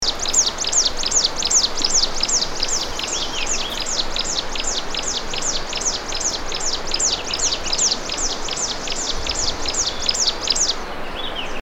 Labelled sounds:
Chinese Leaf Warbler (Phylloscopus yunnanensis)
- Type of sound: song
- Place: Primeval Forest area, Jiuzhaigou National Park, Sichuan, China
- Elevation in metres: 2600
- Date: 2012-05-27 10:30
- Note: singing from edge of lake. Not seen